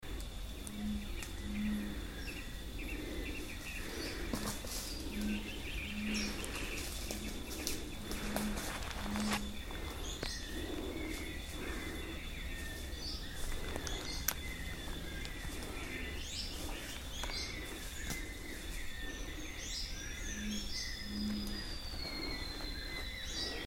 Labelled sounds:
Red-ruffed Fruitcrow (Pyroderus scutatus)
- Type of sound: song
- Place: Joanópolis, São Paulo, Brazil
- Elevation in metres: 850
- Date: 2014-10-17 06:30